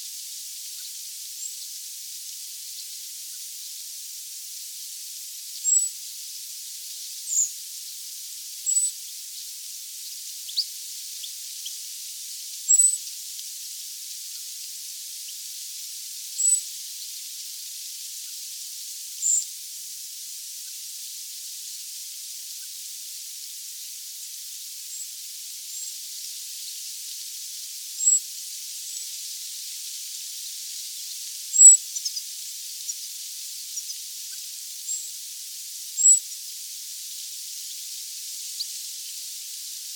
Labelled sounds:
Common Blackbird (Turdus merula)
- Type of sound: call